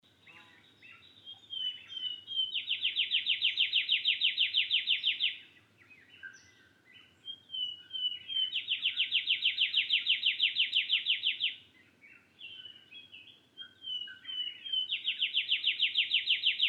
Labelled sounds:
Riverbank Warbler (Myiothlypis rivularis)
- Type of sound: song
- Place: Rio Preto, Itanhaém, São Paulo, Brazil
- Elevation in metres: 20
- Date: 2016-09-09 09:30